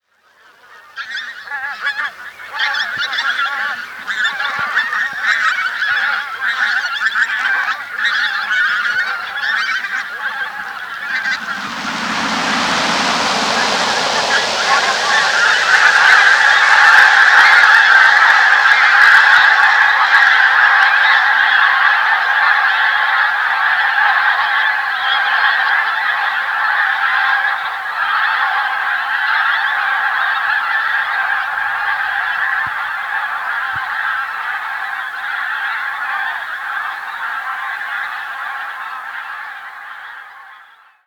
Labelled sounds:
Pink-footed Goose (Anser brachyrhynchus)
- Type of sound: call, flight call
- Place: Levanger, Levanger, Nord-Trøndelag, Norway
- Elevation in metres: 20
- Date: 2015-04-20 18:00
- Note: A huge flock taking off